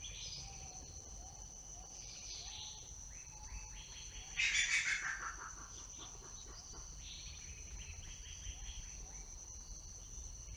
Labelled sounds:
Malayan Peacock-Pheasant (Polyplectron malacense)